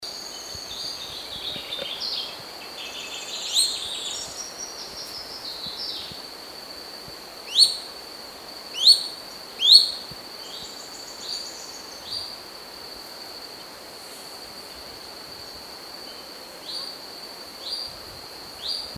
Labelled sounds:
Yellow-olive Flatbill (Tolmomyias sulphurescens)
- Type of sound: call
- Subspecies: pallescens
- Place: Calilegua National Park, Jujuy, Argentina
- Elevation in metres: 800
- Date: 2009-03-13